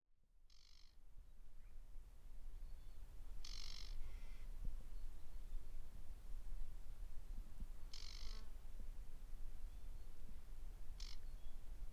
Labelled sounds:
Blyth's Reed Warbler (Acrocephalus dumetorum)
- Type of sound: call
- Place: Shchuchinskiy, Burabay District, Akmola Province, Kazakhstan
- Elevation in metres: 400
- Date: 2022-07-10 08:00
- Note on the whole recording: Churr calls given by family of 4-5 birds in willow clump in dry, reed-choked depression in pine forest. Same birds are featured in recordings XC747730, XC747732, XC747733 and XC747734